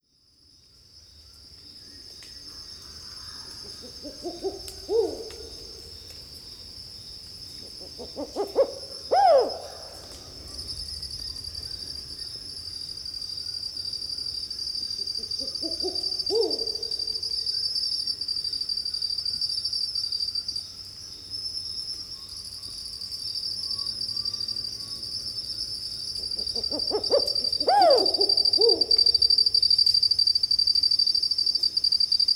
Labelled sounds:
Black-banded Owl (Strix huhula)
- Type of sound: song
- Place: Brasilia, Federal District, Brazil
- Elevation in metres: 950
- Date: 2023-10-21 04:33